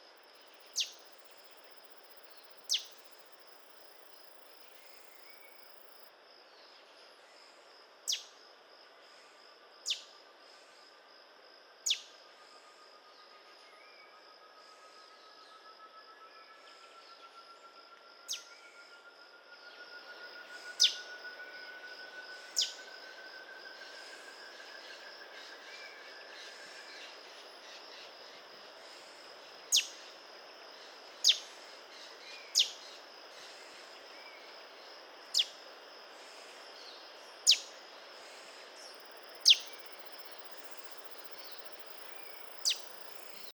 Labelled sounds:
Buffy-fronted Seedeater (Sporophila frontalis)
- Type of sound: call